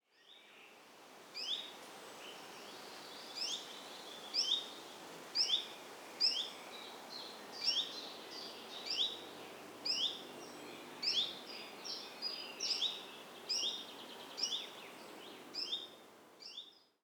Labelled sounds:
Common Chiffchaff (Phylloscopus collybita)
- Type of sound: call
- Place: ROD Browarnik (near Tychy), Tychy, śląskie, Poland
- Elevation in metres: 260
- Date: 2021-06-16 18:41